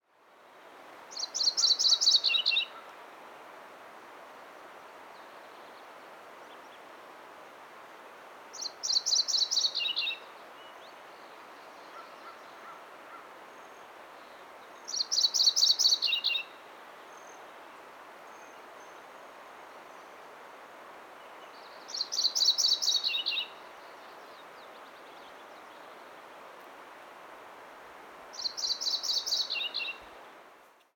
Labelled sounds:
MacGillivray's Warbler (Geothlypis tolmiei)
- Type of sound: song
- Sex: male
- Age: adult
- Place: Endovalley in RMNP, Larimer Cty, Colorado, United States
- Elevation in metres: 2600
- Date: 2020-07-06 7:22